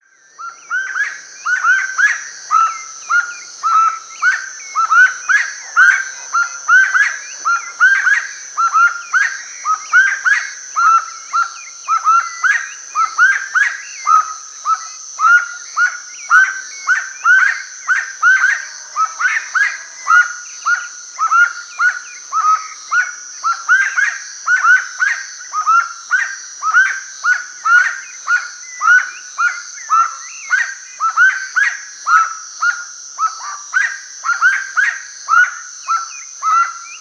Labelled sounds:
Slaty-breasted Wood Rail (Aramides saracura)
- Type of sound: song
- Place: Tacuaruzú, departamento Candelaria, Misiones, Argentina
- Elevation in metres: 120
- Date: 2020-10-17 19:00
- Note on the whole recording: Desde un bajo húmedo, lindante a una profusa selva en galería, en una matriz campestre